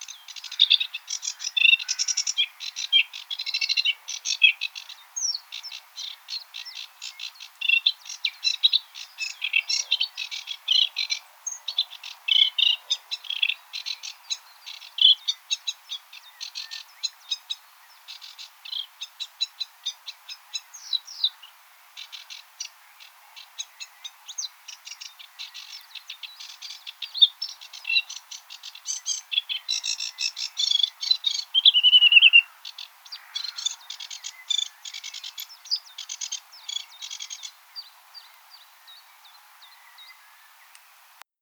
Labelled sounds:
Sedge Warbler (Acrocephalus schoenobaenus)
- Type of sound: song